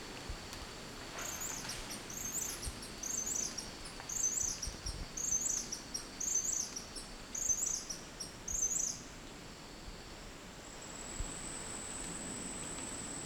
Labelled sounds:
Straight-billed Hermit (Phaethornis bourcieri)
- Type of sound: song
- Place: Reserva Nacional Allpahuayo Mishana, km 28 carretera Iquitos Nauta, Loreto, Peru
- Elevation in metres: 150
- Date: 2018-05-23 09:00
- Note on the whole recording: Se observó al ave en lek en bosque sobre tierra firme a 1.5 m del suelo aproximadamente